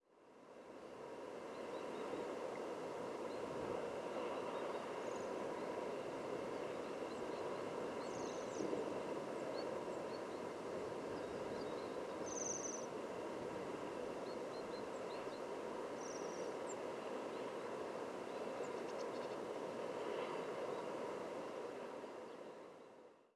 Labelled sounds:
Bohemian Waxwing (Bombycilla garrulus)
- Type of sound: call, flight call
- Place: Landsort, Nynäshamn Municipality, Stockholms län, Sweden
- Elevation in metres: 10
- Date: 2023-10-09 07:30